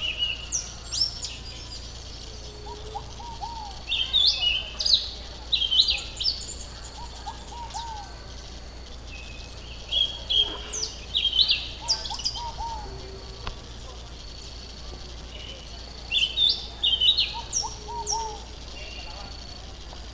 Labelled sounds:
Ruddy Pigeon (Patagioenas subvinacea)
- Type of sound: song